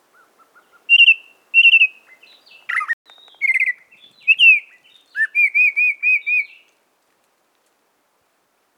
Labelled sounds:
Spotted Palm Thrush (Cichladusa guttata)
- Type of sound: song
- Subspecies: intercalans
- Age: adult
- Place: Mpala Research Centre Campsite, Laikipia County, Kenya
- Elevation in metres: 1700
- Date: 2022-08-19 14:30